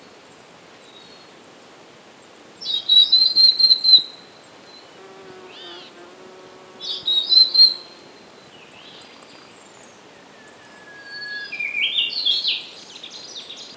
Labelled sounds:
Philippine Bush Warbler (Horornis seebohmi)
- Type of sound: call
- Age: adult
- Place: Luzon; Mt. Polis, Philippines
- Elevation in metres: 1900
- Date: 1985-03-06 08:20
- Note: Excited call after playback of song